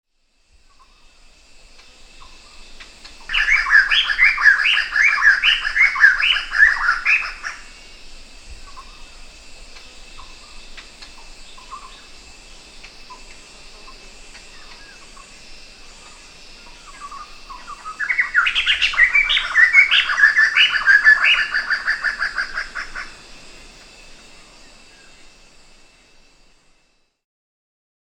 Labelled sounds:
Black-hooded Laughingthrush (Garrulax milleti)
- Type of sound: song
- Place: Komtum province, Vietnam
- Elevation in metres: 1200